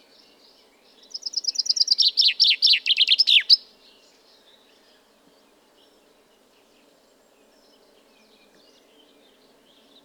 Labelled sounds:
Common Chaffinch (Fringilla coelebs)
- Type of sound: song